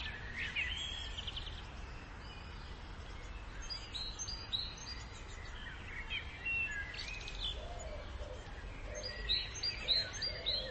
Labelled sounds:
Great Tit (Parus major)
- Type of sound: song
- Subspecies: major
- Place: Gmina Kęty (near Kęty), Powiat oświęcimski, Małopolskie, Poland
- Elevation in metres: 280
- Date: 2021-05-20 19:05